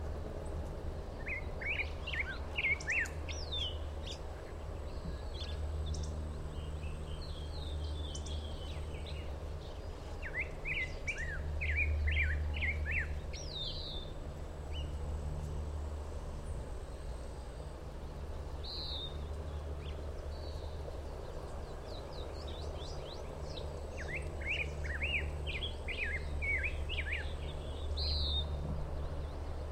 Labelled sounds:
Yellow Grosbeak (Pheucticus chrysopeplus)
- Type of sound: song
- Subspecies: chrysopeplus
- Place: CAmino a los limones Tlayecac Morelos, Mexico
- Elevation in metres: 1400
- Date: 2016-07-13 10:00
- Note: WILDTRONICS MONO AMPLIFIED DR05 TRIPOD